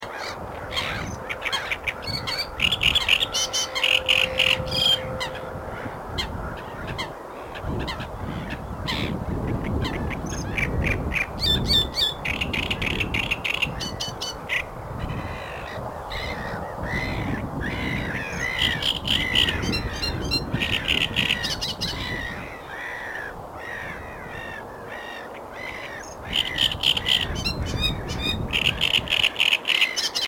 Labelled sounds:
Great Reed Warbler (Acrocephalus arundinaceus)
- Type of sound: song
- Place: Linköping, Linköping Municipality, Östergötland County, Sweden
- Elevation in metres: 40
- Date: 2022-05-09 19:00